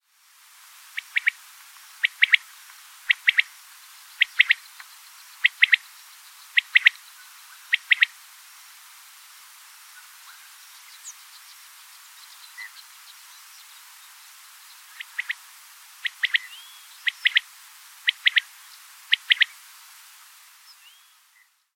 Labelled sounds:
Common Quail (Coturnix coturnix)
- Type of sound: song
- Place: Shaw Park, Bathurst District, Eastern Cape, South Africa
- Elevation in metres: 70
- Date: 2017-12-11 07:45
- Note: Calling from damp depression in grassland. Interval between call sequences shortened